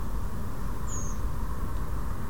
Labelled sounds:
Redwing (Turdus iliacus)
- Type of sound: flight call, nocturnal flight call
- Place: Great Britain (near Hunmanby), North Yorkshire, England, United Kingdom
- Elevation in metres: 60
- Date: 2020-03-14 20:00